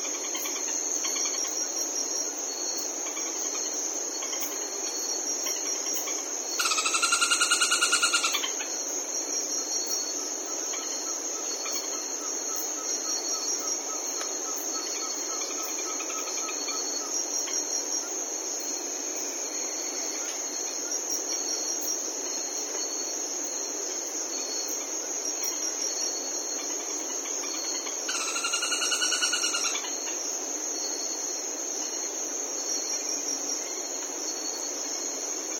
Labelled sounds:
Sepia-capped Flycatcher (Leptopogon amaurocephalus)